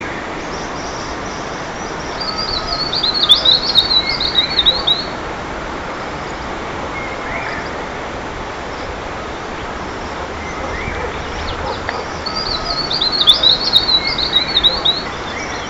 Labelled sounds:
Verditer Flycatcher (Eumyias thalassinus)
- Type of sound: song
- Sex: male
- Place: Sapa, Vietnam
- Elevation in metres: 1600
- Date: 2009-04-06 13:30